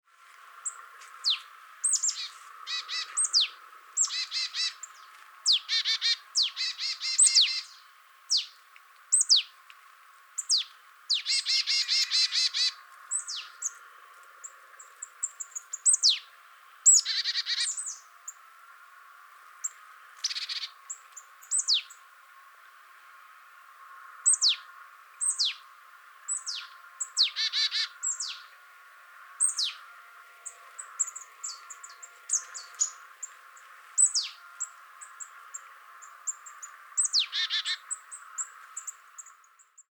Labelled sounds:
Marsh Tit (Poecile palustris)
- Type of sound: call, flight call
- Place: Gmina Dzierzgowo (near Szemplino Czarne), nidzicki, warmińsko-mazurskie, Poland
- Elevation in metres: 140
- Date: 2015-12-11 10:30